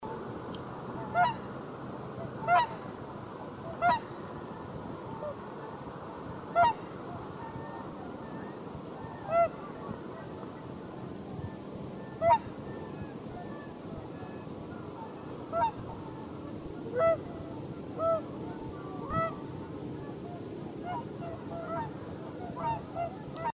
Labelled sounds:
Tundra Swan (Cygnus columbianus)
- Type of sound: call
- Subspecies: bewickii
- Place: Ouse Washes, Cambridgeshire, United Kingdom
- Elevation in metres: 0
- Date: 2010-12-06 12:00